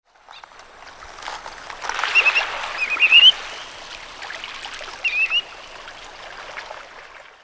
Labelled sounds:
Grey-tailed Tattler (Tringa brevipes)
- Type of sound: call
- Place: Manado, Sulawesi, Indonesia
- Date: 2009-10-02